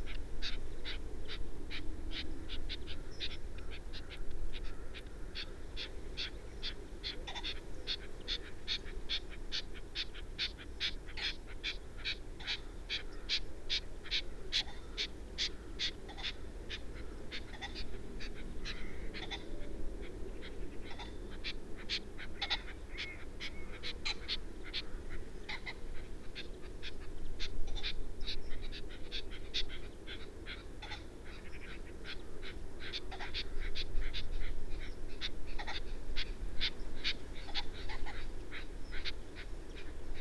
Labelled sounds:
Red-legged Partridge (Alectoris rufa)
- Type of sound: call